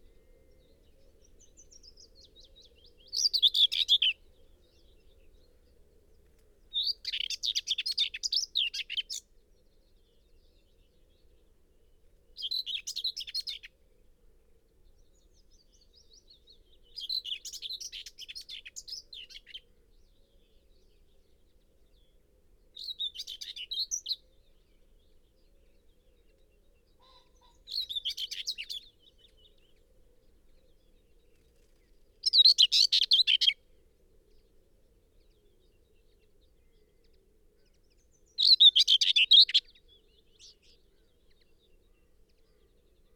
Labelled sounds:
Common Whitethroat (Curruca communis)
- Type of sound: song